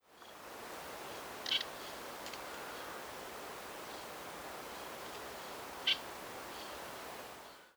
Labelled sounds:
Eurasian Reed Warbler (Acrocephalus scirpaceus)
- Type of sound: call
- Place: Aardlapalu, Kastre Rural Municipality, Tartu maakond, Estonia
- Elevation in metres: 30
- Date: 2022-08-08 06:30